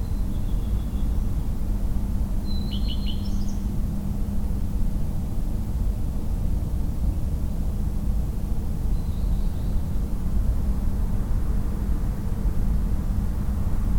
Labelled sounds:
Common Redstart (Phoenicurus phoenicurus)
- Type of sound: song